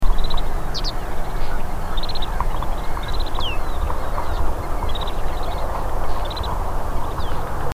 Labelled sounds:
Snow Bunting (Plectrophenax nivalis)
- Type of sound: Recorded on a Marantz PMD661 recorder using a Sennheiser ME66 microphone. playback-used:no